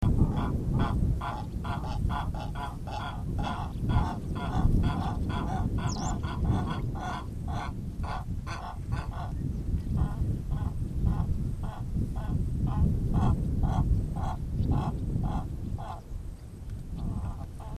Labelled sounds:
Black-headed Heron (Ardea melanocephala)
- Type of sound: Call
- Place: Lake Nakuru National Park, Kenya
- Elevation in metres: 1760
- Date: 2012-02-11